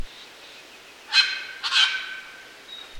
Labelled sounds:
Red Wattlebird (Anthochaera carunculata)
- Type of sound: call
- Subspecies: carunculata
- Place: Capertee Valley, NSW, Australia
- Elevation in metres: 400
- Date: 2013-08-31 11:00